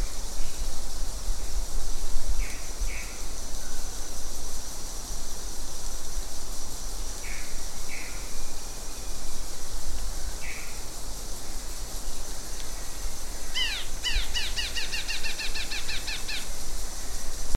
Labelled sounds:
Grey-hooded Flycatcher (Mionectes rufiventris)
- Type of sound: song